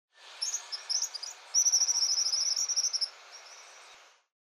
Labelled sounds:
Tropical Kingbird (Tyrannus melancholicus)
- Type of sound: call, song
- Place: Reserva Natural Agua fría, Martinica parte baja, Ibagué, Tolima, Colombia
- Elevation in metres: 1200
- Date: 2017-07-17 07:41